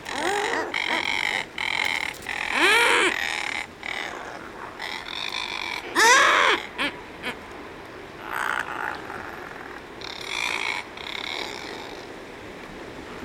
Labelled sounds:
Razorbill (Alca torda)
- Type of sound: call